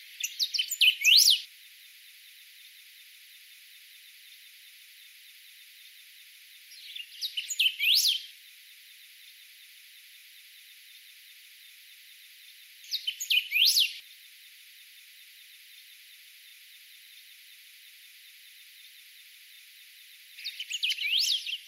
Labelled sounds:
Golden-billed Saltator (Saltator aurantiirostris)
- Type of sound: song
- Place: Plata Lagoon east of La Para, Mar Chiquita, Córdoba, Argentina
- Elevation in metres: 70
- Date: 2023-08-04 11:00